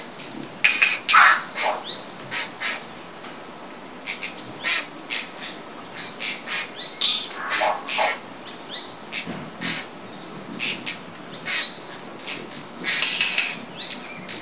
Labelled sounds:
Inca Jay (Cyanocorax yncas)
- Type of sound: call
- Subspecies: yncas
- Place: Cabañas San Isidro, Cosanga, Napo, Ecuador
- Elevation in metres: 2100
- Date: 2017-11-11 14:30
- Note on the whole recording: Sounds from a foraging group by the lodge veranda (with many hummingbirds at the feeders)